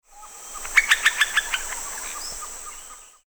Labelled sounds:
Spot-breasted Woodpecker (Colaptes punctigula)
- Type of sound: canto
- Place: Ramal do Noca, Brazil
- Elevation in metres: 200
- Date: 2018-07-16 10:45